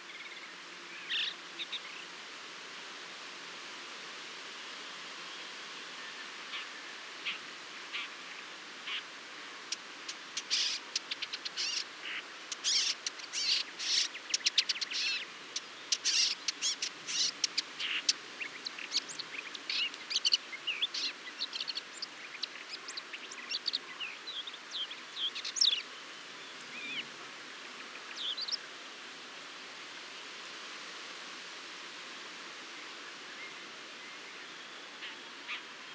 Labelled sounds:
Red-backed Shrike (Lanius collurio)
- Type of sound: song